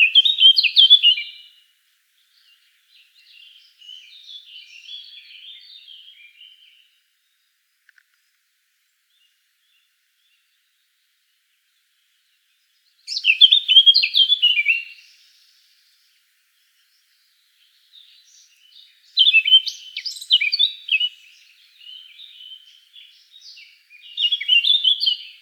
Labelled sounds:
Eurasian Blackcap (Sylvia atricapilla)
- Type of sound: song